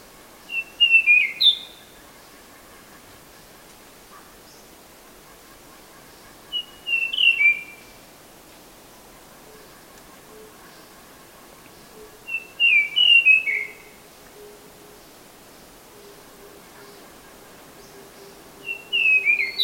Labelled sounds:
Olive-flanked Ground Robin (Cossypha anomala)
- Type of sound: song
- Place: Dibililo camp, daily trips from camp, Mafwemiro forest, Mpwapwa, Dodoma Region, Tanzania
- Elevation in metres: 1900
- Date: 2019-06-04 10:33